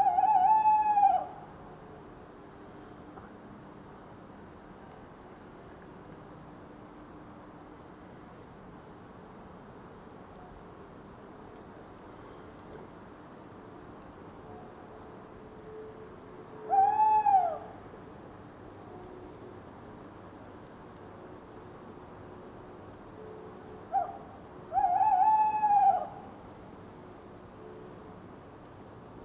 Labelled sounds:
Tawny Owl (Strix aluco)
- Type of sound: song